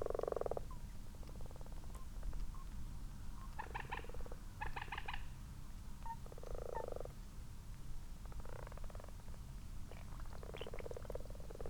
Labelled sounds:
Common Frog (Rana temporaria)
- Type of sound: advertisement call